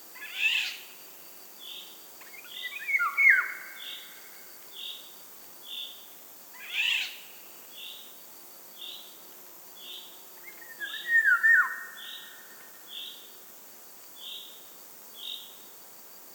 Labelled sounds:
Eurasian Golden Oriole (Oriolus oriolus)